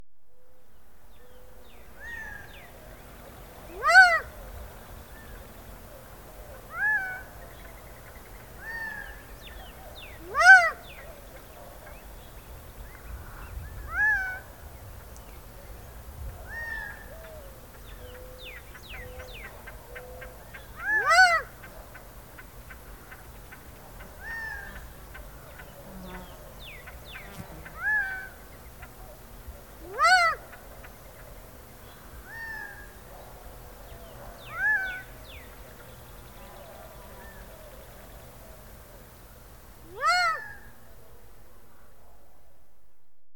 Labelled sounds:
Gambel's Quail (Callipepla gambelii)
- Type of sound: call
- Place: Cave Creek Ranch, Portal, Cochise County, Arizona, United States
- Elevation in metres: 1500
- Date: 2019-05-04 21:30
- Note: This recording is of Gambel's Quail just before drk